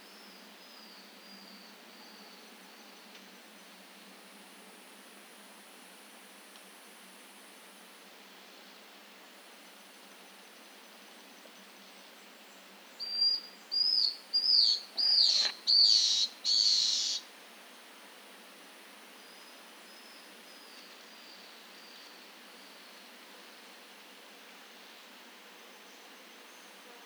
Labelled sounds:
Scaled Antbird (Drymophila squamata)